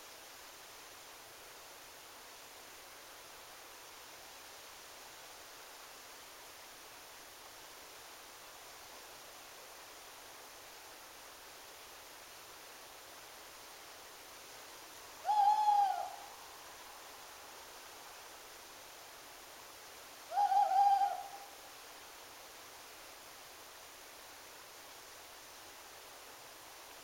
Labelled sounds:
Tawny Owl (Strix aluco)
- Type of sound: song